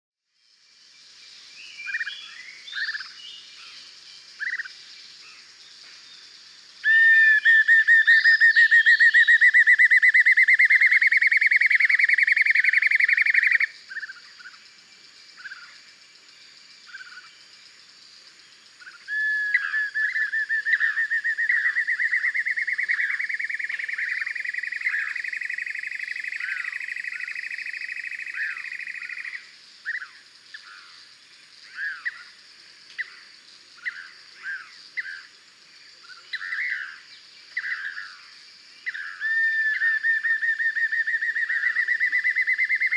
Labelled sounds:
Black-and-yellow Broadbill (Eurylaimus ochromalus)
- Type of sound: call, song
- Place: Taman Negara, Pahang, Malaysia
- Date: 2014-05-30 15:00